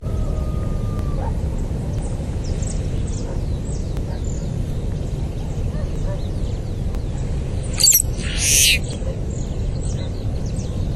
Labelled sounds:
Screaming Cowbird (Molothrus rufoaxillaris)
- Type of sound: song
- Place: Arenitas Blancas, Salto, Uruguay
- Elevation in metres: 10
- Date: 2013-12-12 08:00